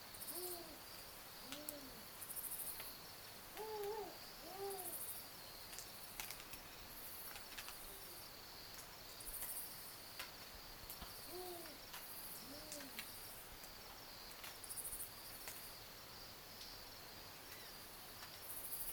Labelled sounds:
Spotted Eagle-Owl (Bubo africanus)
- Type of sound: call